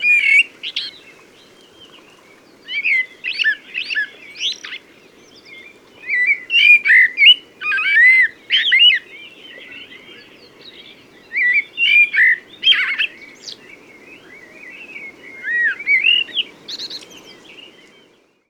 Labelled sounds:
Common Blackbird (Turdus merula)
- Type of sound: song